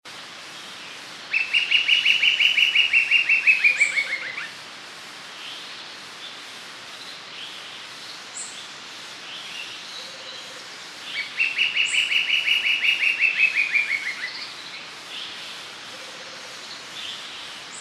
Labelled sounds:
Planalto Woodcreeper (Dendrocolaptes platyrostris)
- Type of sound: song
- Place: Rio Piavú, Camburi, São Sebastião, São Paulo, Brazil
- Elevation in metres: 20
- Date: 1999-11-01 5:05